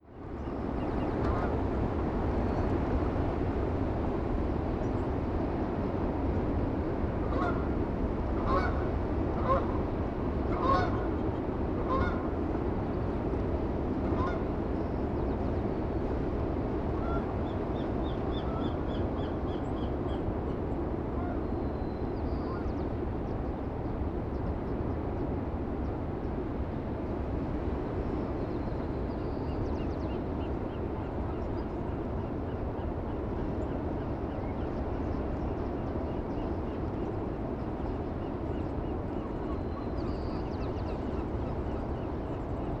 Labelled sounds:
Canada Goose (Branta canadensis)
- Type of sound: flight call
- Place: Morro Bay, San Luis Obispo County, California, United States
- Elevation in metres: 0
- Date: 2016-04-16 8:45
- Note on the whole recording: I was recording a stereo soundscape focusing on the Western Gull colony on Morro Rock, when one pair ( at beginning), then another pair ( 1:33.00), and lastly, a single Canada Goose ( 3:55.00) flew over calling